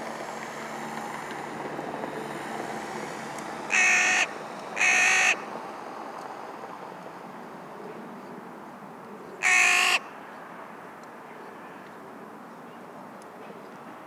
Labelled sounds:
Carrion Crow (Corvus corone)
- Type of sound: call